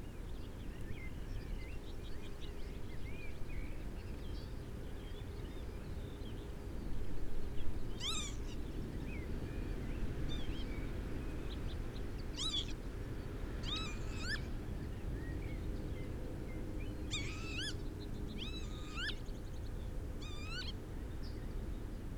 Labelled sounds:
Northern Lapwing (Vanellus vanellus)
- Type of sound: call